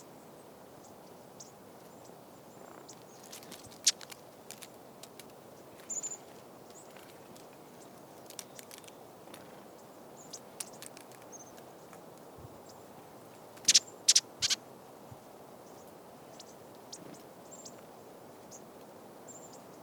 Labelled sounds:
Bridled Titmouse (Baeolophus wollweberi)
- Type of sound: call